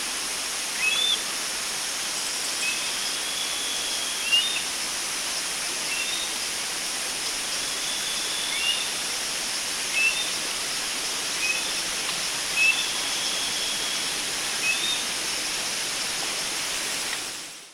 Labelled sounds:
Javan Hawk-Eagle (Nisaetus bartelsi)
- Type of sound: call